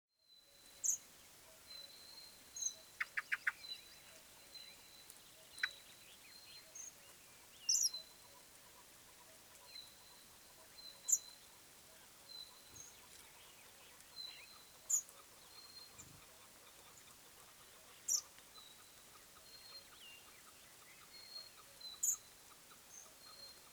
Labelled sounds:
Common Blackbird (Turdus merula)
- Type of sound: call
- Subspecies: aterrimus
- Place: Khakestar, Razavi Khorasan Province, Iran
- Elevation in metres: 1800
- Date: 2022-05-03 17:10